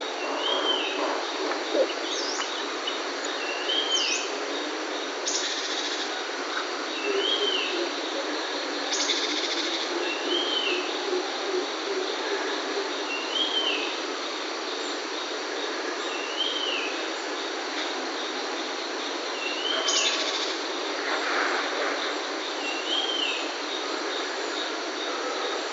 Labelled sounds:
Puff-throated Babbler (Pellorneum ruficeps)
- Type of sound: song
- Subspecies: deignani
- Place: Lao Cai, Vietnam
- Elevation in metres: 160
- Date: 2009-04-08 05:30